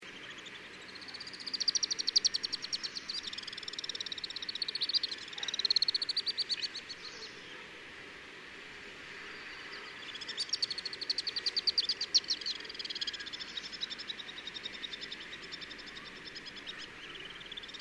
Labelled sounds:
Alpine Swift (Tachymarptis melba)
- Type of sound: flight call
- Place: Esparreguera, Catalonia, Spain
- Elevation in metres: 240
- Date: 2016-10-05 19:32
- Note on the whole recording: flock in flight, about 25 ind